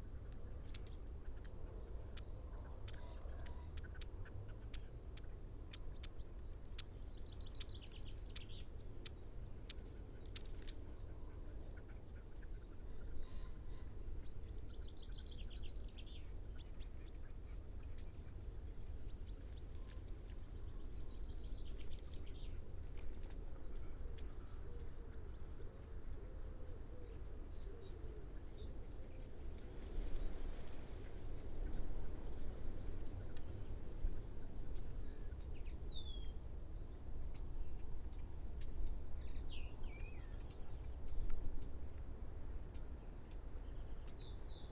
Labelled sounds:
Long-tailed Tit (Aegithalos caudatus)
- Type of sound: call